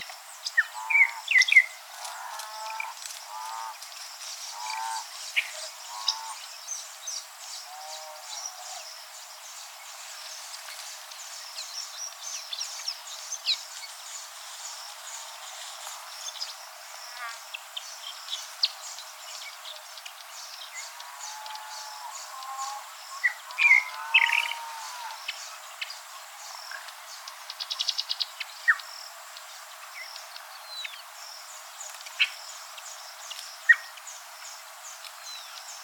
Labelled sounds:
Lesser Swamp Warbler (Acrocephalus gracilirostris)
- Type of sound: song
- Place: City of Matlosana (near Klerksdorp), Southern DC, North West, South Africa
- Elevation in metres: 1300
- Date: 2021-03-06 17:00
- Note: Calling from reeds in Schoonspruit